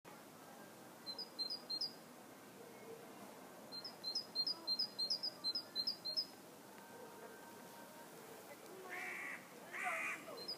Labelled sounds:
Great Tit (Parus major)
- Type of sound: song
- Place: Sighișoara, Municipiul Sighișoara, Județul Mureș, Romania
- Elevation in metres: 400
- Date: 2015-02-18 16:00